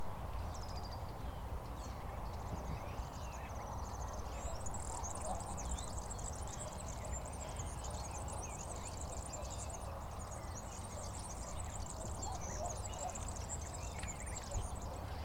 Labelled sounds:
European Serin (Serinus serinus)
- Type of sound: song
- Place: Tarragonès (near Cambrils), Tarragona, Catalunya, Spain
- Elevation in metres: 30
- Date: 2020-01-12 10:30